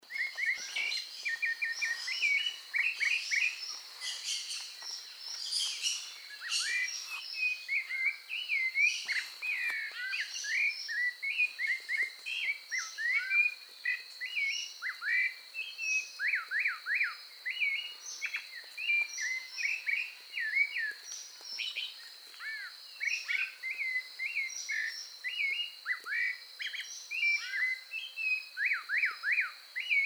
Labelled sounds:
Rufous-bellied Thrush (Turdus rufiventris)
- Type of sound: song
- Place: Laguna Volcanes, Santa Cruz, Bolivia
- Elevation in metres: 1100
- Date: 2013-09-09 18:00
- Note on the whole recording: Response to playback from a bird perched about 7m up in midstory of semi-deciduous forest after the sun has passed behind the hills ringing the valley. Calls in the background may be of the same species, but not confirmed